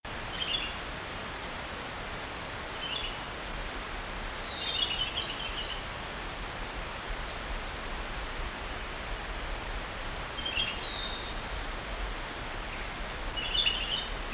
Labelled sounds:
Dapple-throat (Arcanator orostruthus)
- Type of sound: song
- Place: Ndundulu, Udzungwa Mts, Iringa Region, Tanzania
- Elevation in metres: 1520
- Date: 1991-07-30 07:11